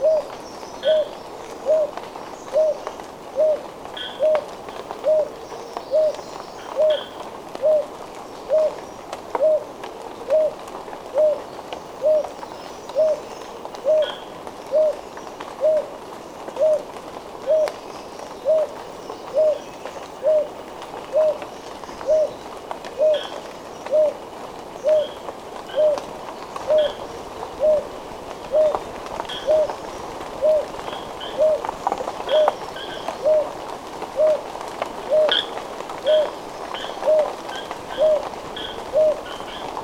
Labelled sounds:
Bronze Ground Dove (Pampusana beccarii)
- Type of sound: song